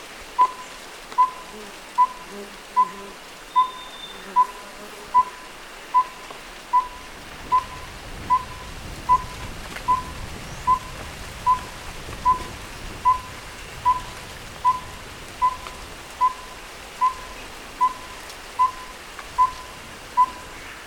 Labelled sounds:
Red-rumped Tinkerbird (Pogoniulus atroflavus)
- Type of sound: song
- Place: Antwikwaa, Kakum National Park, Ghana
- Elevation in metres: 150
- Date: 2018-02-03 09:00